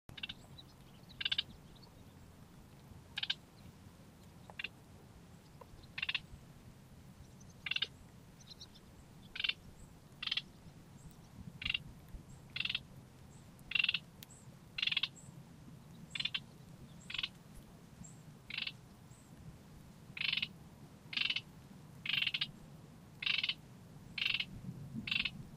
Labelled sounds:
Great Reed Warbler (Acrocephalus arundinaceus)
- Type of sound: call
- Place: Oder-Spree (near Spreenhagen), Brandenburg, Germany
- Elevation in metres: 40
- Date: 2019-07-28 05:19